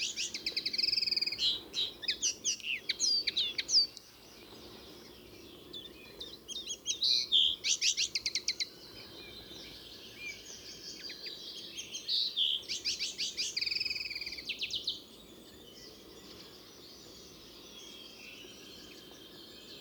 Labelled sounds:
Common Linnet (Linaria cannabina)
- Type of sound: song